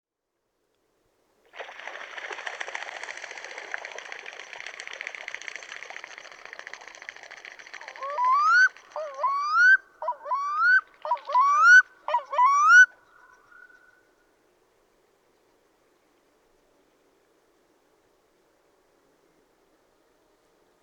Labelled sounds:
Black-throated Loon (Gavia arctica)
- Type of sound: song
- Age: adult
- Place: Storavan, Oviken, Härjedalen, Sweden
- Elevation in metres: 850
- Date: 2022-07-30 07:34
- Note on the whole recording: SNR: 56 dB(ISO/ITU) Recorded: General observations: Mountain lake sorrounded by alpine moor, stands of mountain-birches and minor bogs. Two Arctic Loons swim together. After some starting distance one of the loons flies away. The remaining sings, waits awhile and then also flies away. Temperature: 15°C/59°F. No wind. Sound classification and rendering: Bergmann, H-H. and Helb, H-W. (1982) Stimmen der Vögel Europas. BLV Verlagsgesellschaft, Zürich; Harrison, P., Perrow, M. and Larsson, H. (2021) Seabirds. Lynx Edicions, Barcelona; Cramp, S. and Simmons, K. E. L. (ed.) (1977) The Birds of the Western Palearctic, Volume 1: Ostrich to Ducks. Oxford University Press, Oxford. Other distinguishable species: